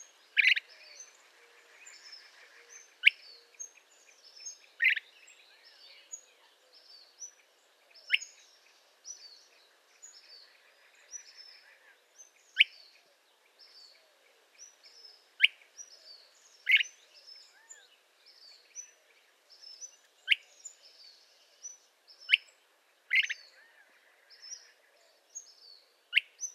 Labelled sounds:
Brown-crested Flycatcher (Myiarchus tyrannulus)